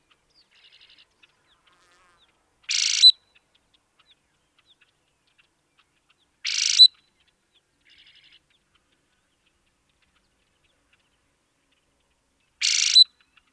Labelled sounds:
Somali Fiscal (Lanius somalicus)
- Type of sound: song